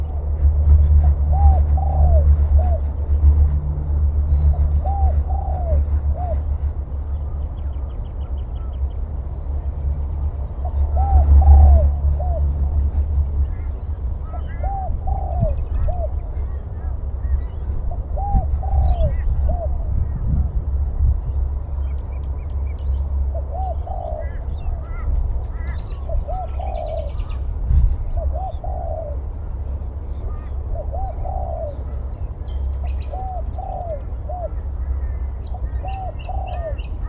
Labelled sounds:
Spotted Dove (Spilopelia chinensis)
- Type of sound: call
- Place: Minnippi Wetlands, Brisbane, Australia
- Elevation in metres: 50
- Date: 2009-07-03